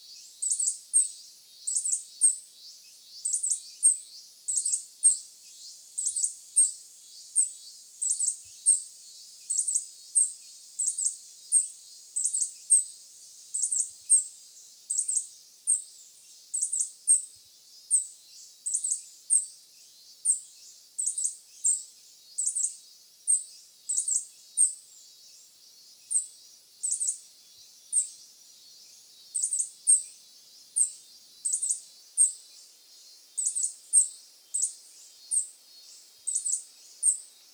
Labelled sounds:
Great-billed Hermit (Phaethornis malaris)
- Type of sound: song